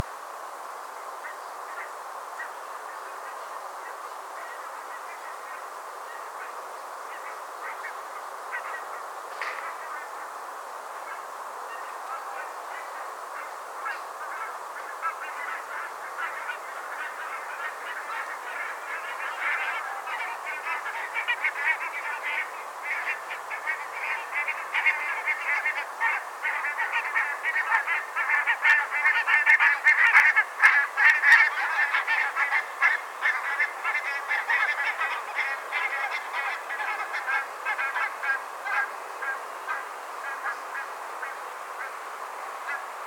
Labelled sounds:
Barnacle Goose (Branta leucopsis)
- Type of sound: flight call
- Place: Maarn, Utrechtse Heuvelrug, Utrecht, Netherlands
- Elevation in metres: 10
- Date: 2019-03-05 23:00